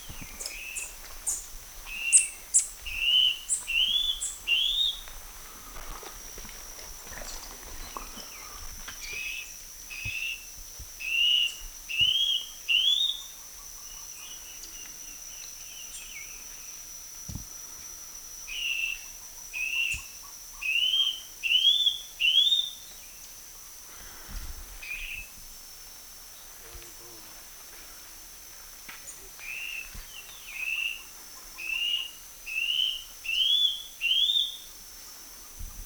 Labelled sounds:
Zimmer's Flatbill (Tolmomyias assimilis)
- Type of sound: song
- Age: adult
- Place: Pachicutza (near Pincho), Yantzaza, Zamora Chinchipe, Ecuador
- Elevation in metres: 1000
- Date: 2023-08-20 06:30
- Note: Recordings of an adult bird from stunted forest along a gold mining track (location coordinates are precise, elevation around 1000 m). I've recorded this song before at Yankuam, in a similar nutrient-poor soil forest, back in 2010, and finally, I was able to reconnect with this 'mystery' taxon and got recordings of song, excitement calls, and trill call. For sure visually much like a Zimmer's (Yellow-margined) Flatbill type, but song and calls very different from Ecuador's lowland race obscuriceps. Vocalizations approach subspecies clarus from C Peru better. No doubt this is a new taxon to Ecuador, and perhaps with further work on Tolmomyias assimilis-complex, even split worthy